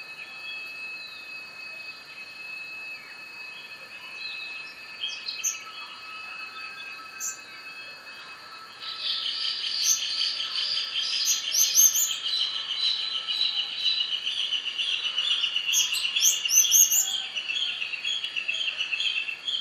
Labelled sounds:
Crowned Slaty Flycatcher (Griseotyrannus aurantioatrocristatus)
- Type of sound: song